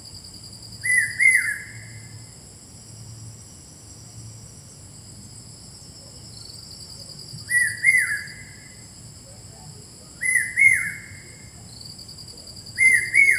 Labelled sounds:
Common Hawk-Cuckoo (Hierococcyx varius)
- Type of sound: call